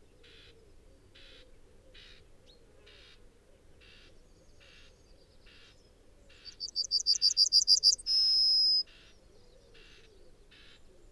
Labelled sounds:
Yellowhammer (Emberiza citrinella)
- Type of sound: song